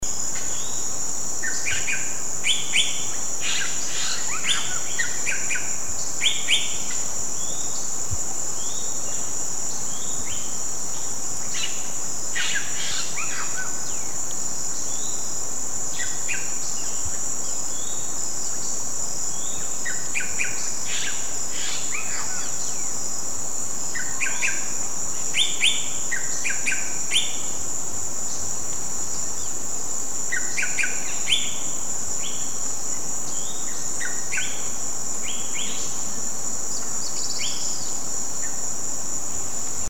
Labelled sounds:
Selva Cacique (Cacicus koepckeae)
- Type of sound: call
- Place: Megantoni Camp 1, Cusco dept., Peru
- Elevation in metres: 840
- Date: 2004-04-29 16:40
- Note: Vocalizations in response to flyby Buteo magnirostris